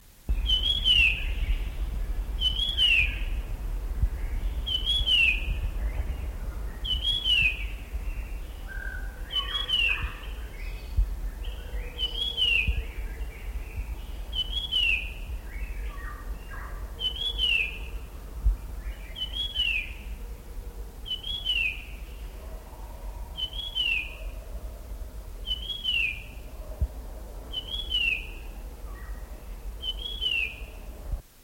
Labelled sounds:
Puff-throated Babbler (Pellorneum ruficeps)
- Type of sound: call
- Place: on the edge of Khao Yai NP, Thailand
- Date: 1996-06-01
- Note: Previously published on AVoCet as AV5398. Certainty: 100%. ID determined by: not specifically indicated; recordist normally sees birds recorded and indicates if any question; distinctive. GPS: estimate from Google Earth. Habitat: in limestone